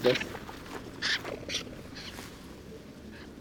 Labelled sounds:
Pin-tailed Snipe (Gallinago stenura)
- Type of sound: flight call
- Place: Wamm Farms, Dibba Al Fujairah, Fujairah, United Arab Emirates
- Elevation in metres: 20
- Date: 2023-12-23 13:00
- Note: first call is Common Snipe and then at 1.4 seconds the Pin-tailed Snipe